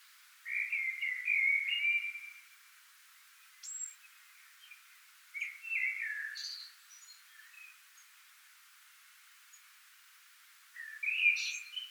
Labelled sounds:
Eurasian Blue Tit (Cyanistes caeruleus)